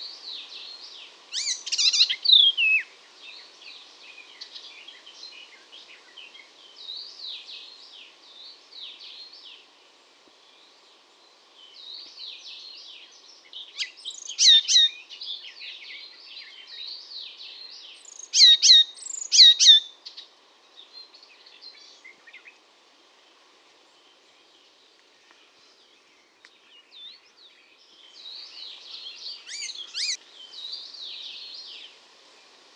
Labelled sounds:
Icterine Warbler (Hippolais icterina)